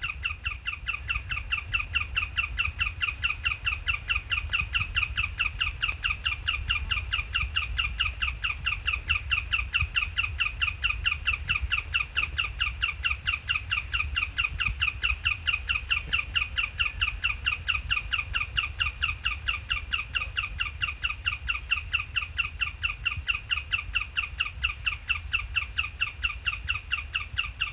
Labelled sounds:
El Oro Tapaculo (Scytalopus robbinsi)
- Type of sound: song